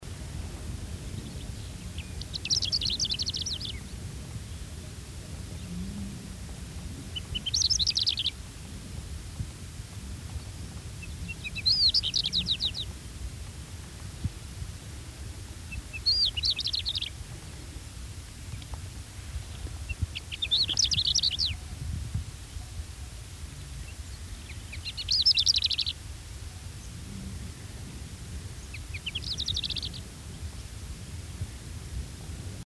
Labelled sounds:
Greater Short-toed Lark (Calandrella brachydactyla)
- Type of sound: song
- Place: 16.8 km NW Cabeza del Buey, Extremadura, Spain
- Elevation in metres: 450
- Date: 2014-04-03 13:15
- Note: Over field in open dry country